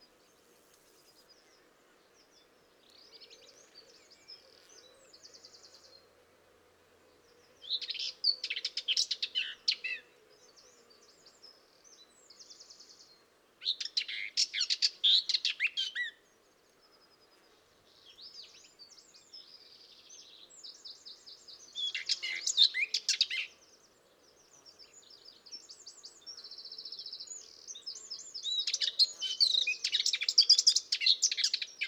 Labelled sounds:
Subalpine Warbler (Sylvia cantillans)
- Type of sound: song